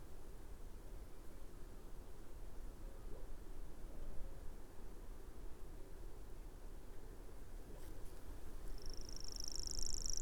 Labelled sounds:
Common Grasshopper Warbler (Locustella naevia)
- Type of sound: song